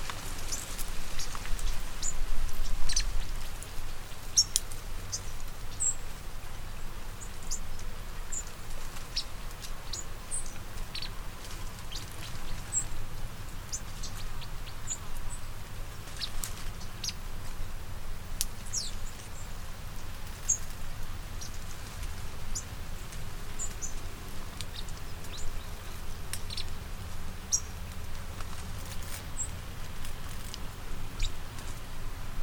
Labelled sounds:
White-crowned Sparrow (Zonotrichia leucophrys)
- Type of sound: call